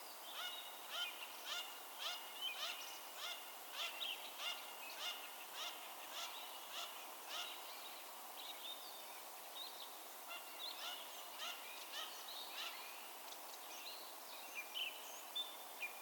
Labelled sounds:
Eurasian Teal (Anas crecca)
- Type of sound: call, unknown
- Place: Mössenkärr, Espoo, Uusimaa, Finland
- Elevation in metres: 20
- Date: 2019-04-18 22:00
- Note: Recorded with Audiomoth, next to a small wetland and mixed forest. Identification uncertain, but three people think it's probably a teal (Anas crecca)